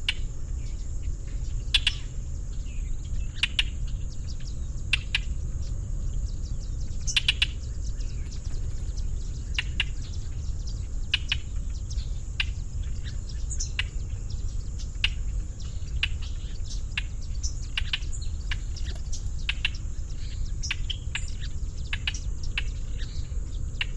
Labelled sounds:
Yellow-breasted Chat (Icteria virens)
- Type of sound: call